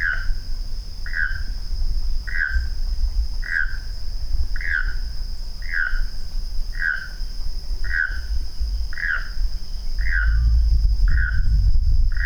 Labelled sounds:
Choco Toucan (Ramphastos brevis)
- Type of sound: song